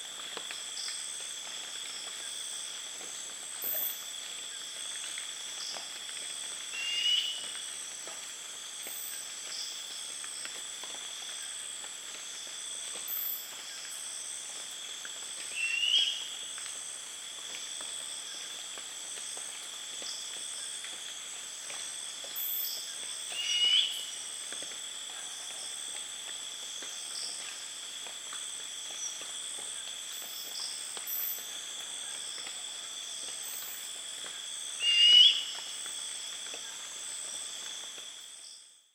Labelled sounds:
Brown Fish Owl (Ketupa zeylonensis)
- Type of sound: call